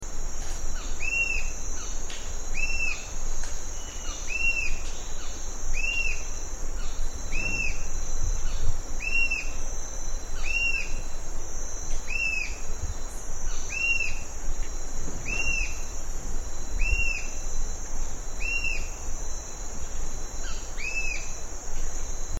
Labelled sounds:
Bronzy Jacamar (Galbula leucogastra)
- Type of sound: call
- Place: Presidente Figueiredo, Amazonas, Brazil
- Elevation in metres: 50
- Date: 2010-07-23 17:00